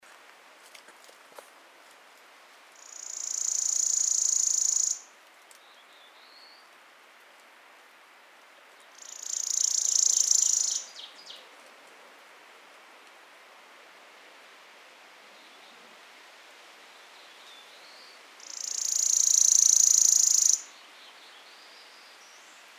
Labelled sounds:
Worm-eating Warbler (Helmitheros vermivorum)
- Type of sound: song
- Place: Wildcat Mountain WMA, Morris Co, NJ, United States
- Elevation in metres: 280
- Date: 2012-05-11 14:20
- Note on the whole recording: Natural song from a bird perched between 3-6m up in short oak-hickory woodland on ridgetop by rock outcroppings. Second and fourth songs were while flying between perches